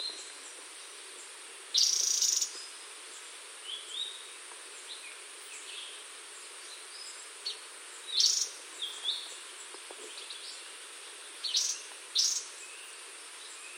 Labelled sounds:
White-breasted Babbler (Stachyris grammiceps)
- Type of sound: call
- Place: Cikaniki Research Station, Gunung Halimun Salak NP, Nanggung, Bogor, Jawa Barat, Indonesia
- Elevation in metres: 1100
- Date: 2019-06-30 07:30